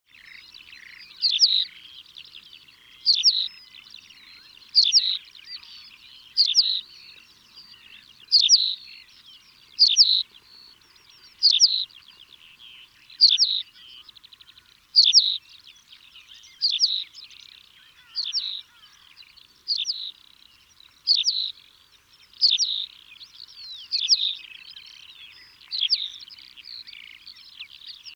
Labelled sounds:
Tawny Pipit (Anthus campestris)
- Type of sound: song
- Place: Ravlunda skjutfält, Skåne, Sweden
- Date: 2009-05-17